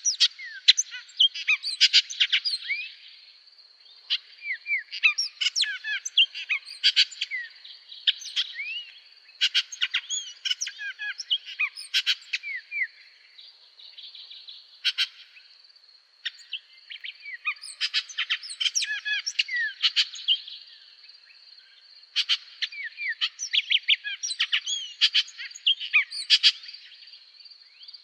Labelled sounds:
Bullock's Oriole (Icterus bullockii)